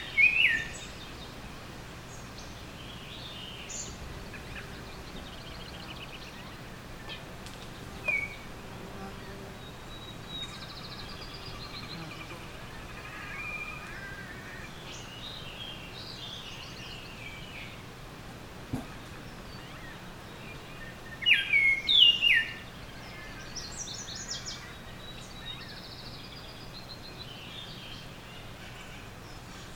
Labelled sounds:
Baltimore Oriole (Icterus galbula)
- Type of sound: song